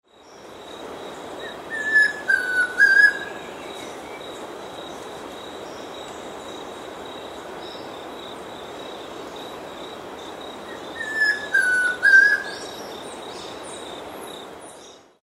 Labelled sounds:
Chestnut-crowned Antpitta (Grallaria ruficapilla)
- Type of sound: song
- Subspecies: colombianus
- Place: Parque Regional Ucumari--sector Otun-Cedral, Colombia
- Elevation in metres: 2000
- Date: 2021-02-03 07:00